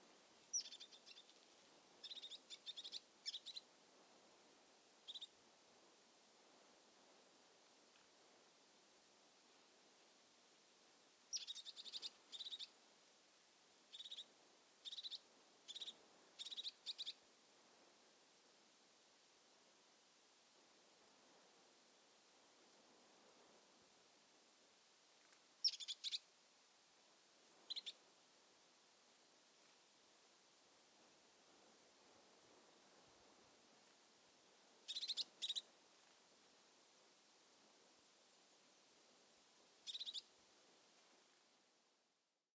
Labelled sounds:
European Crested Tit (Lophophanes cristatus)
- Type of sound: call